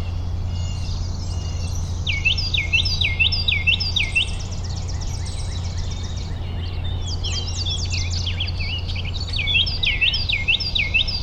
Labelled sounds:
Carolina Wren (Thryothorus ludovicianus)
- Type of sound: song